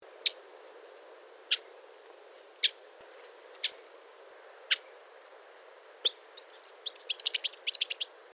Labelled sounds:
Five-striped Sparrow (Amphispizopsis quinquestriata)
- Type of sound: call
- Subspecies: septentrionalis
- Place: California Gulch, Santa Cruz Co., Arizona, United States
- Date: 2009-05-21 18:10
- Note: chatter call at the end of the cut